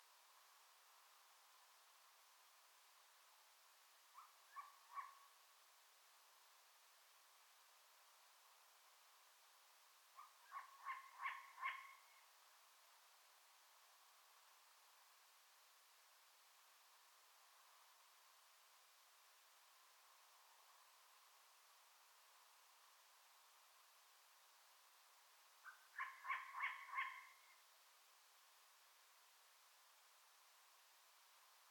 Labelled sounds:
Tawny Owl (Strix aluco)
- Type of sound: call
- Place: Arrondissement de Caen (near Feuguerolles-Bully), Calvados, Normandie, France
- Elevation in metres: 60
- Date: 2022-04-26 00:40